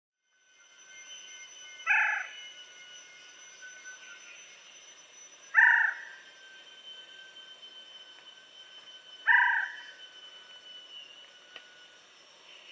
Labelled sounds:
Malayan Banded Pitta (Hydrornis irena)